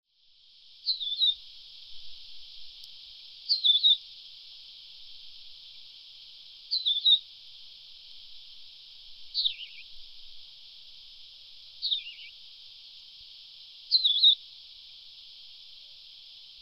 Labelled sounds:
Grey-crowned Yellowthroat (Geothlypis poliocephala)
- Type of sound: call
- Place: Rio Sapo, Morazan, El Salvador
- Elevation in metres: 750
- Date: 2013-01-31